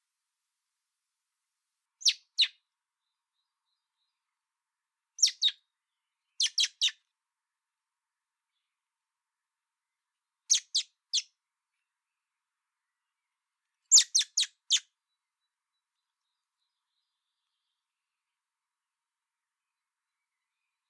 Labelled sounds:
Common Blackbird (Turdus merula)